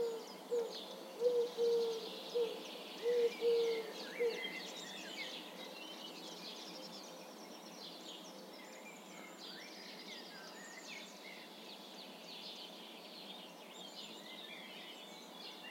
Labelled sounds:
Eurasian Collared Dove (Streptopelia decaocto)